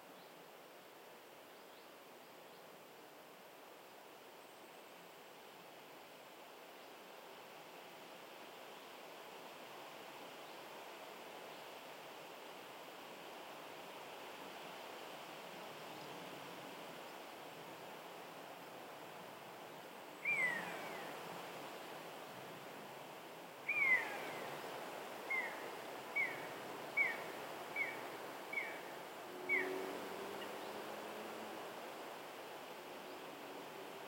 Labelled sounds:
Common Buzzard (Buteo buteo)
- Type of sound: call